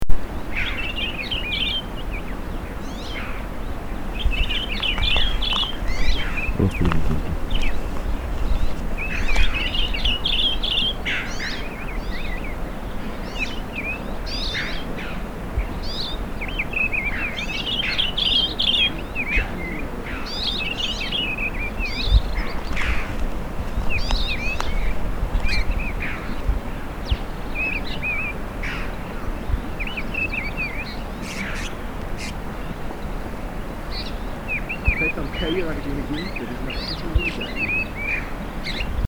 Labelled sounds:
African Crimson-winged Finch (Rhodopechys alienus)
- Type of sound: call, song
- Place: Oukaimeden, Al Haouz, Marrakech-Safi, Morocco
- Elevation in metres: 2600
- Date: 2018-03-27 09:30